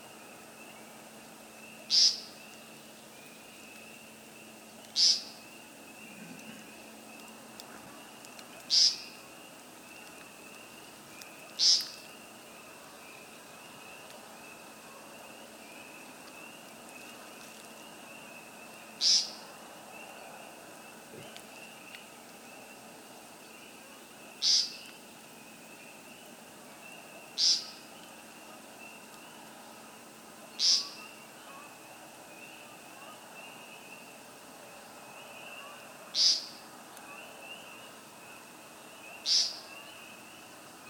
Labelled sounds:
American Woodcock (Scolopax minor)
- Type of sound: song